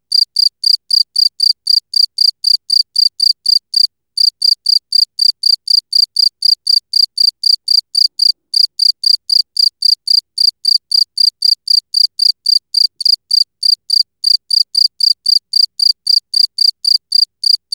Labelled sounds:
Field Cricket (Gryllus campestris)
- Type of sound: calling song